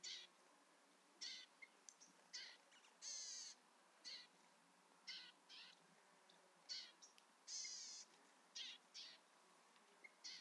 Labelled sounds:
White-lored Gnatcatcher (Polioptila albiloris)